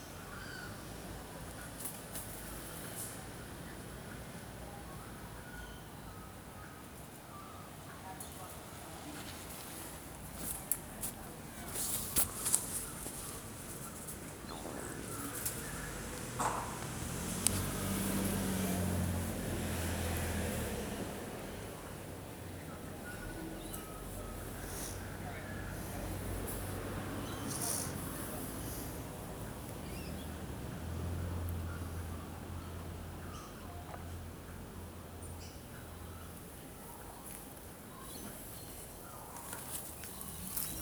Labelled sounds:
Noisy Miner (Manorina melanocephala)
- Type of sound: call